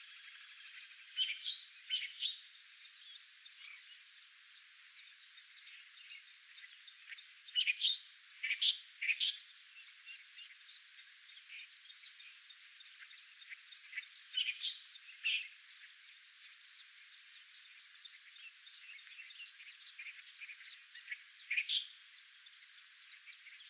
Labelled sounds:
Clamorous Reed Warbler (Acrocephalus stentoreus)
- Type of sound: song